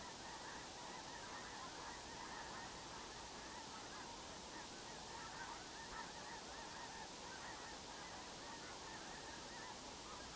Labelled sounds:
Snow Goose (Anser caerulescens)
- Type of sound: call